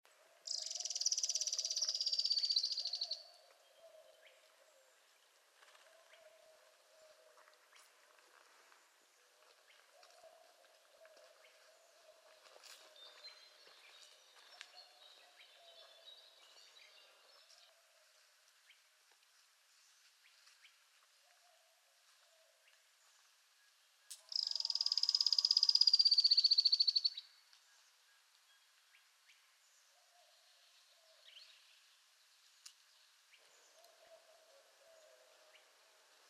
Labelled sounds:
White-striped Woodcreeper (Lepidocolaptes leucogaster)
- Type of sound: song
- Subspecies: umbrosus
- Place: Rancho Santa Barbara, Sonora, Mexico
- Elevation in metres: 1200
- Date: 2018-05-10 18:29
- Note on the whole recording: interval shortened at 0:19 by six seconds, and at 2:27 by several minutes (could be different bird)